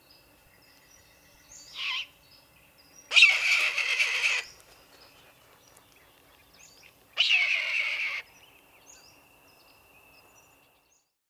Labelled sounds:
Red-tailed Hawk (Buteo jamaicensis)